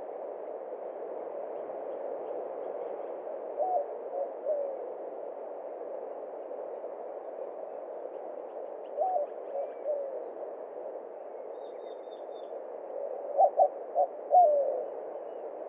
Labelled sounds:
White-winged Dove (Zenaida asiatica)
- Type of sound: song